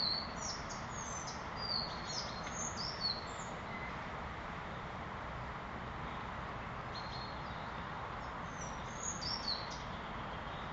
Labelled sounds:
Collared Flycatcher (Ficedula albicollis)